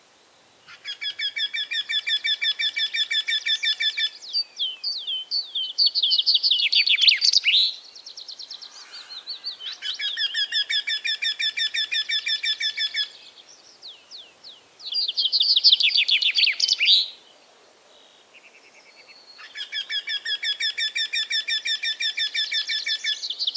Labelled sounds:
Eurasian Wryneck (Jynx torquilla)
- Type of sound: song
- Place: Kalmthout, Antwerpen, Vlaanderen, Belgium
- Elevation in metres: 20
- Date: 2020-04-25 00:00